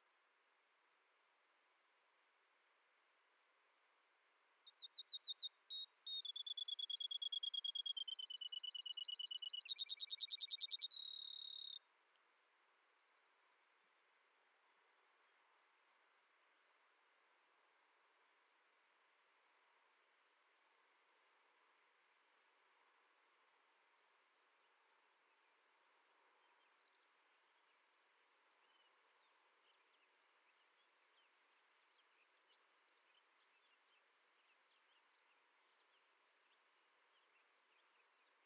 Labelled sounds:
Brewer's Sparrow (Spizella breweri)